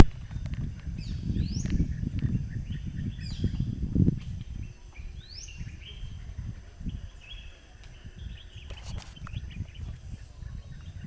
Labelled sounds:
Yellow-chinned Sunbird (Anthreptes rectirostris)
- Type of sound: masl approx call
- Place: Kakum Canopy Walkway, Ghana
- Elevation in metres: 150
- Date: 2021-11-11 08:00